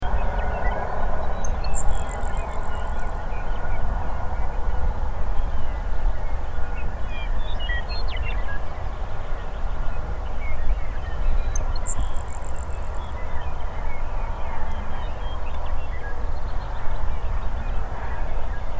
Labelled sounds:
Grasshopper Sparrow (Ammodramus savannarum)
- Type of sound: song
- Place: Tamarack Ranch SWA, E Sector, Logan County, Colorado, United States
- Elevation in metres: 1100
- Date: 2016-06-01 05:46